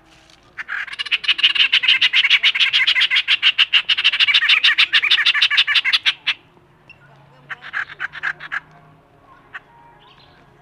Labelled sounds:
Northern Brownbul (Phyllastrephus strepitans)